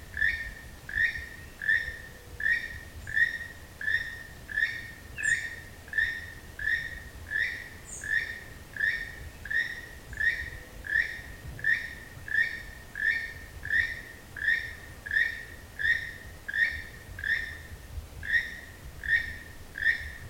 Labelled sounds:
Keel-billed Toucan (Ramphastos sulfuratus)
- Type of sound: song